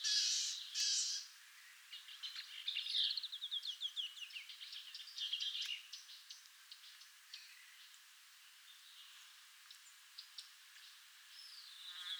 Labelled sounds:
Canyon Wren (Catherpes mexicanus)